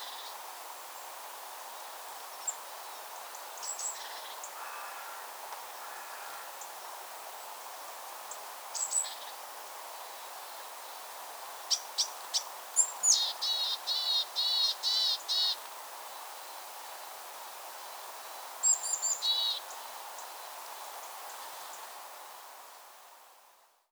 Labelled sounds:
Willow Tit (Poecile montanus)
- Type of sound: call